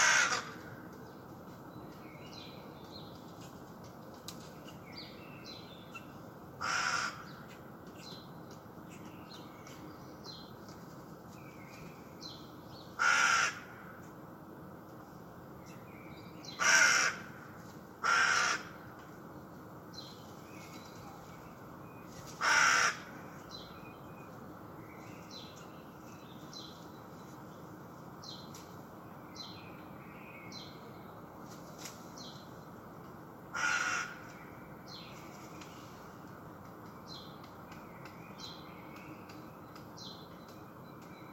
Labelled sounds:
Hooded Crow (Corvus cornix)
- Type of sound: alarm call